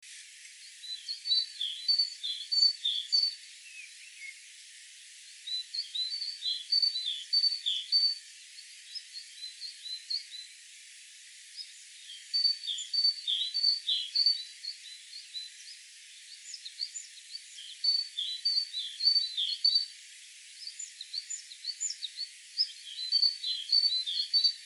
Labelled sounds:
Great Tit (Parus major)
- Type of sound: song
- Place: augsburg-siebentischwald-ehem. behringer hof, Germany
- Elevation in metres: 500
- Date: 2017-04-06 15:30
- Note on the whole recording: in mixed forest - sound was trapped ..habi:INslehe-rand